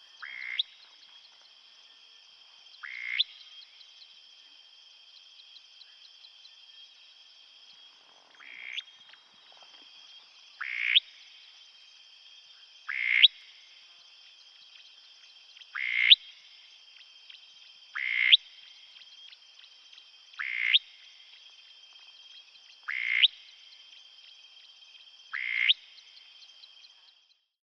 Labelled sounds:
Croaking Cisticola (Cisticola natalensis)
- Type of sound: song